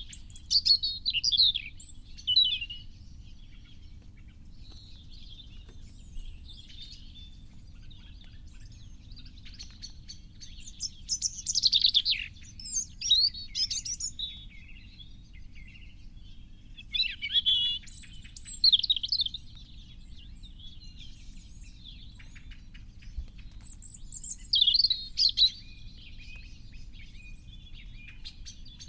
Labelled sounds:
European Robin (Erithacus rubecula)
- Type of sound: song